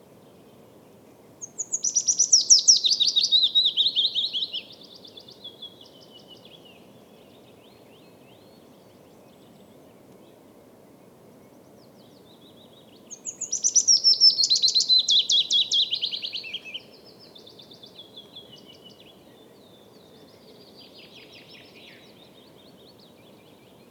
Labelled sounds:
Willow Warbler (Phylloscopus trochilus)
- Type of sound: song